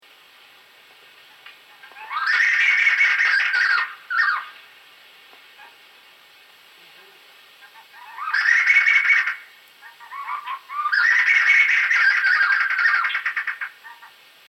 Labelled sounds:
Grey Laughingthrush (Garrulax maesi)
- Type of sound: song
- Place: Tam Dao, Vietnam